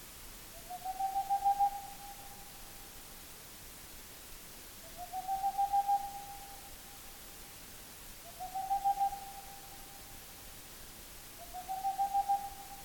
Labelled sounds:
Boreal Owl (Aegolius funereus)
- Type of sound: song